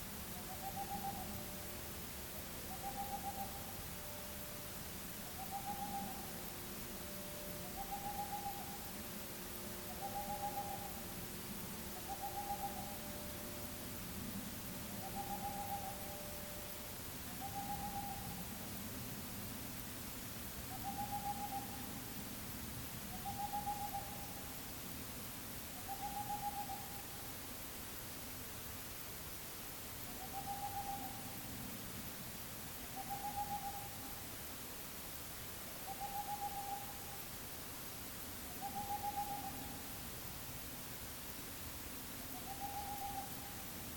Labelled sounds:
Boreal Owl (Aegolius funereus)
- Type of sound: song